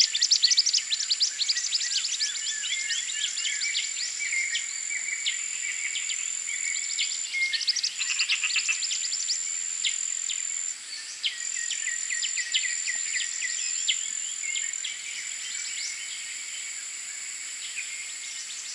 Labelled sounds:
Scarlet Minivet (Pericrocotus speciosus)
- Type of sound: song